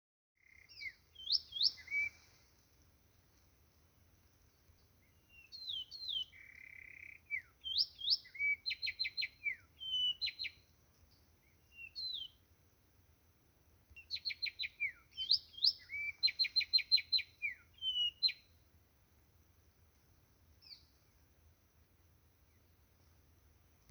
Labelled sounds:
Mountain Yellow Warbler (Iduna similis)
- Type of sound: aberrant, song
- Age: adult
- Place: Sing'isi, Meru, Arusha Region, Tanzania
- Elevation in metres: 1500
- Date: 2021-02-06 02:30